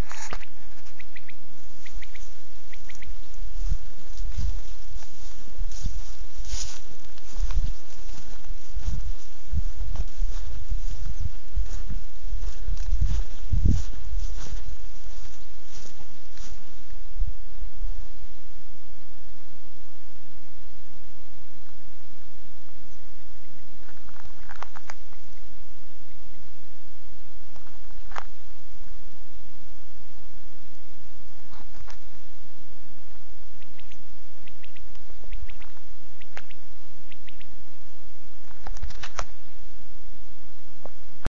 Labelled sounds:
Common Quail (Coturnix coturnix)
- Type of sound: song